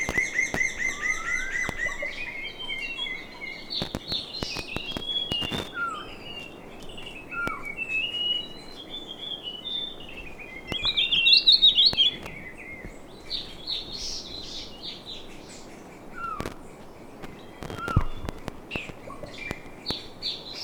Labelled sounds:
Brown-capped Vireo (Vireo leucophrys)
- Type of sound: song